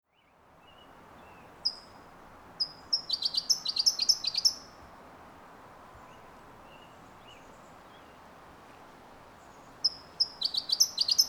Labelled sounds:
California Towhee (Melozone crissalis)
- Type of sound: song
- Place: Lafayette, Contra Costa County, California, United States
- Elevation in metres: 110
- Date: 2016-07-04 18:30
- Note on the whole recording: Bird singing about 25 ft up in oak in a wooded residential area which included valley and live oaks, bays, and buckeyes. Recording modified with high pass filter, fade in and out and cut of 2 clicks. Temp about 72 degrees, clear early evening. People and cars passing within 50 feet of singing bird